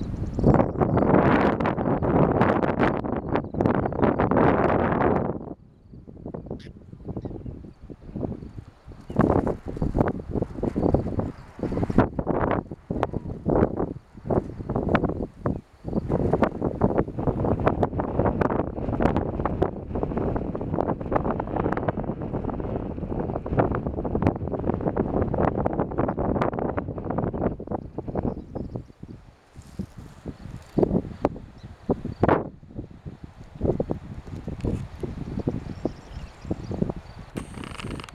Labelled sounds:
Whiskered Tern (Chlidonias hybrida)
- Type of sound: flight call